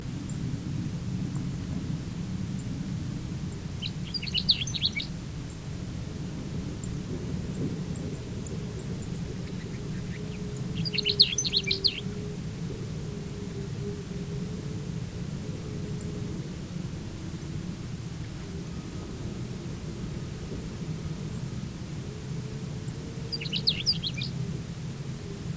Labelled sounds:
Bell's Sparrow (Artemisiospiza belli)
- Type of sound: call, song
- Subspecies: belli
- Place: Upper Big Tujunga Canyon Road mile 2.5, San Gabriel Mountains, Los Angeles County, California, United States
- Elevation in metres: 1000
- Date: 2016-02-26 08:39
- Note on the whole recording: Recorded in chaparral dominated by chamise that is recovering from the Station Fire in 2009. Also seen well and photographed. Equipment: Sony PCM-M10, Sennheiser ME62, and a Telinga 22 inch dish. Modifications to the file: cropped